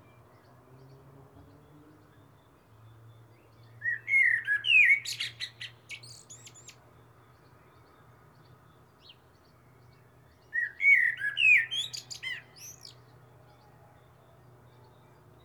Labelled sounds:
Common Blackbird (Turdus merula)
- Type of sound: song